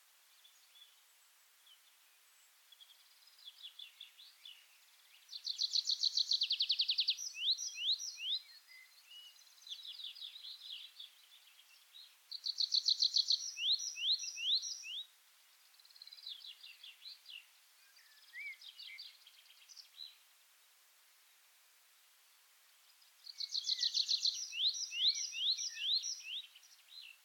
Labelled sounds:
Tree Pipit (Anthus trivialis)
- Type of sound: song